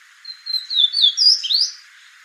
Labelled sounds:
Fan-tailed Warbler (Basileuterus lachrymosus)
- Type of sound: song
- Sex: male
- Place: Cerro de San Juan (near Tepic), Tepic, Nayarit, Mexico
- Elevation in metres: 1000
- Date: 2019-10-01 11:00